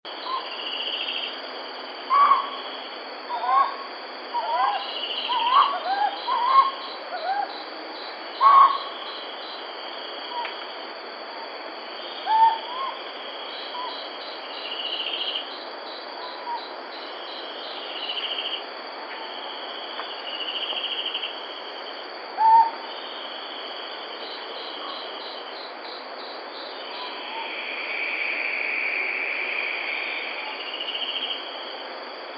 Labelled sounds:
Rinjani Scops Owl (Otus jolandae)
- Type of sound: song
- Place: Gunung Rinjani, above Senaru, Lombok, West Nusa Tenggara, Indonesia
- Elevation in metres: 600
- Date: 2012-11-14 04:20
- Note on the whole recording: Two birds calling, like a duet, at the beginning. Probably different birds to my other recordings made on this date